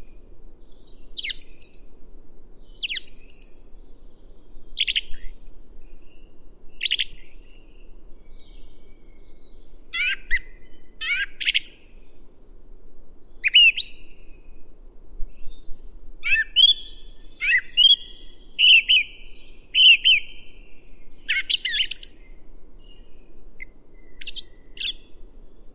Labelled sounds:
Song Thrush (Turdus philomelos)
- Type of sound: song